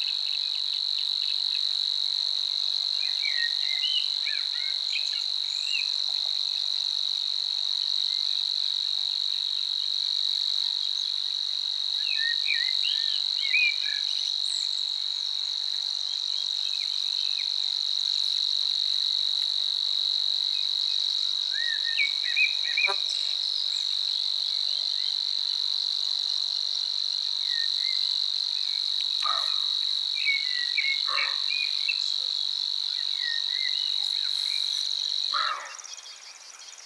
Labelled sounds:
Savi's Warbler (Locustella luscinioides)
- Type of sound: song